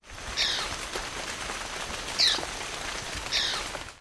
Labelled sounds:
White-plumed Antbird (Pithys albifrons)
- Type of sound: call
- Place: Rio Grande forest reserve, Bolívar, Venezuela
- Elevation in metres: 160
- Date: 2015-02-07 08:00